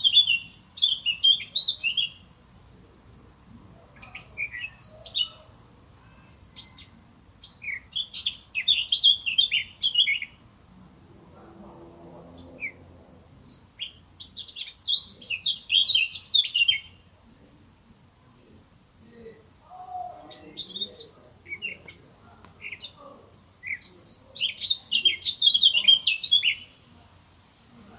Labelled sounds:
Eurasian Blackcap (Sylvia atricapilla)
- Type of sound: song